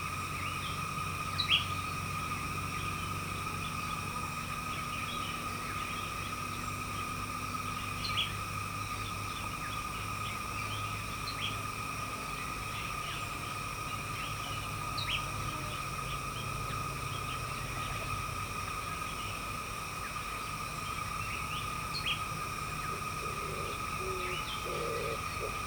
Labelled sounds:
Striated Bulbul (Alcurus striatus)
- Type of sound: call
- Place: Tatkon, Yamethin, Naypyidaw Union Territory, Myanmar
- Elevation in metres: 600
- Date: 2015-10-25 09:00